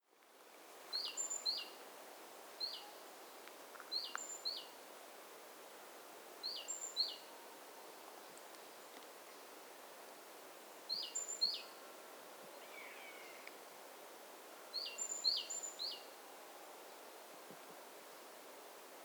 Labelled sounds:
Great Tit (Parus major)
- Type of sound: call, imitation
- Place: Naturpark Stromberg-Heuchelberg, Baden-Württemberg, Germany
- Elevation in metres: 320
- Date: 2018-10-05 16:03
- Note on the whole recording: Great Tit most likely imitatiing Common Chiffchaff sweeoo call. Hidden in dense deciduous forest. Mimicry of Common Chiffchaff (Phylloscopus collybita) sweeoo calls and / or distinctive calls of Great Tit (Parus major) taiga population?